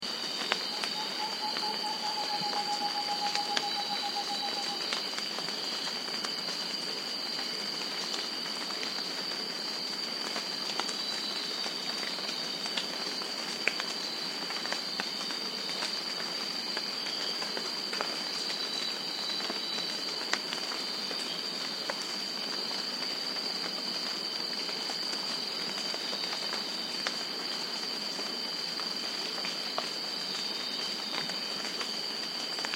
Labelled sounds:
Rufescent Screech Owl (Megascops ingens)
- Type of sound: song
- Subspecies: ingens
- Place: Old rd Cochabamba - V. Tunari, Camp 4; Carrasco NP, Cochabamba, Bolivia
- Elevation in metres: 1000
- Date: 1996-08-26 20:48
- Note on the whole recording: Second part after playback of first part. Second part starts after 40 seconds. Both parts from the same bird. At 1300 m